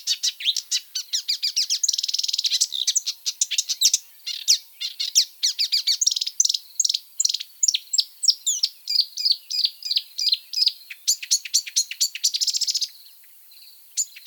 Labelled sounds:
Marsh Warbler (Acrocephalus palustris)
- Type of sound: song